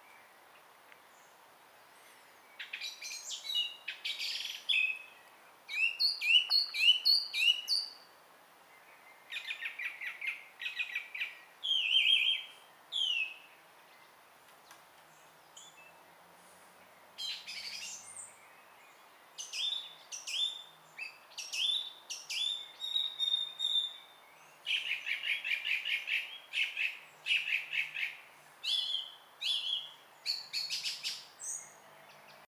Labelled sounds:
Song Thrush (Turdus philomelos)
- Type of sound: song